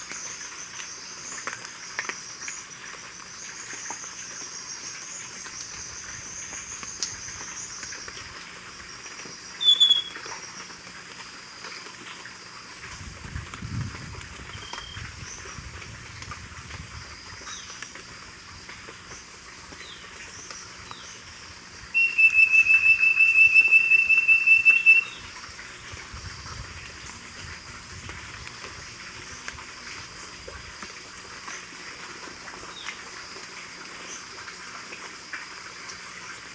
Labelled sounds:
Wing-banded Wren (Microcerculus bambla)
- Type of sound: song